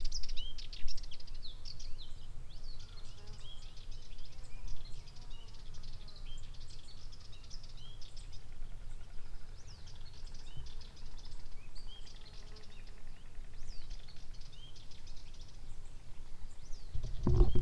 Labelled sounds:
Sardinian Warbler (Curruca melanocephala)
- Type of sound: song
- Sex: male
- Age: adult
- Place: Herdade do Zambujal, Portugal
- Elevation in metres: 10
- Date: 2023-03-19 11:27